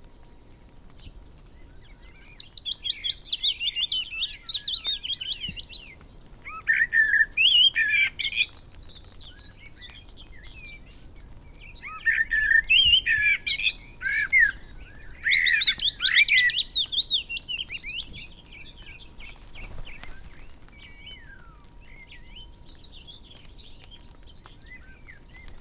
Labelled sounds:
Common Blackbird (Turdus merula)
- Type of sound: song